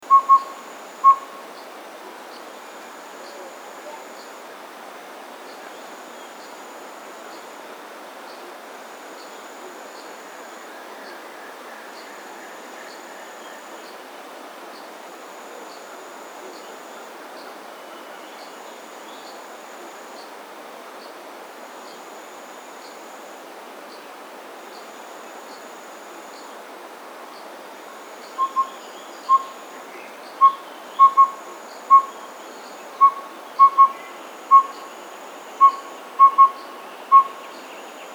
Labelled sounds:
Collared Owlet (Taenioptynx brodiei)
- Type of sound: song
- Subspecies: brodiei
- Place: Mishmi, nr Chidu (km10-12), Arunachal Pradesh, India
- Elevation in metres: 650
- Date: 2013-04-11 15:16
- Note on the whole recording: Natural song. Same bird as XC157907